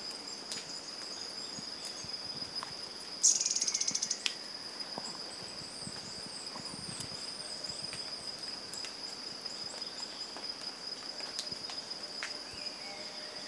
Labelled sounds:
Cinnamon Flycatcher (Pyrrhomyias cinnamomeus)
- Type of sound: song